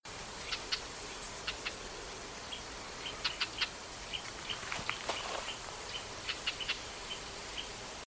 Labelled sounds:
Red-backed Shrike (Lanius collurio)
- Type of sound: call
- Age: adult, juvenile
- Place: Arrondissement de Saint-Flour (near Neuvéglise-sur-Truyère), Cantal, Auvergne-Rhône-Alpes, France
- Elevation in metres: 950
- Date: 2021-07-28 10:00